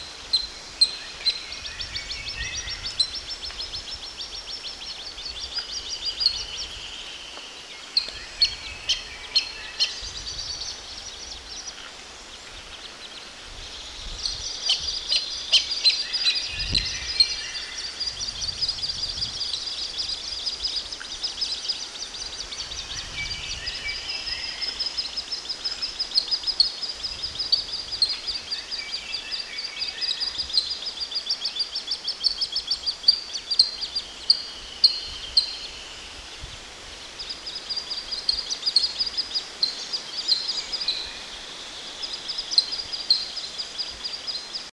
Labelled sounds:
Madagascar Grebe (Tachybaptus pelzelnii)
- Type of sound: call